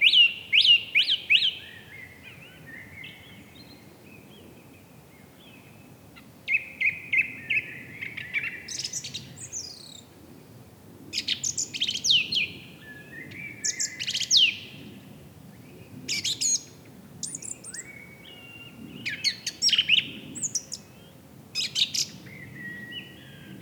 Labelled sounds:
Song Thrush (Turdus philomelos)
- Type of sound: song